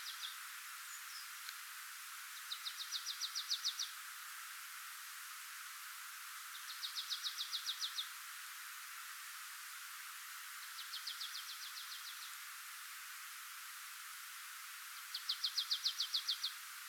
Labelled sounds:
Marsh Tit (Poecile palustris)
- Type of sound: song